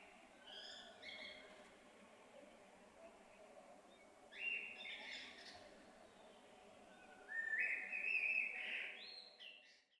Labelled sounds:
Common Cuckoo (Cuculus canorus)